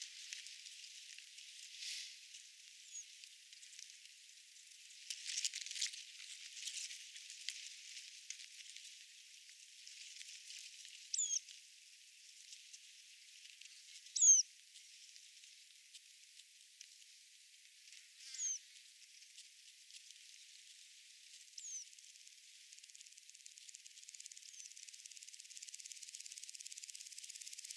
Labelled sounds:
Red-throated Pipit (Anthus cervinus)
- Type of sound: flight call
- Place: Arrondissement de Tulle (near Albussac), Correze, Nouvelle-Aquitaine, France
- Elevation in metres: 500
- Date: 2022-09-17 13:20